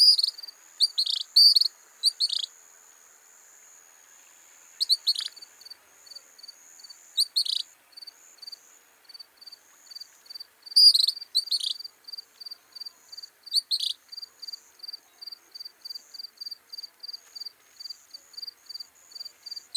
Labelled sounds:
Grey Kingbird (Tyrannus dominicensis)
- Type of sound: call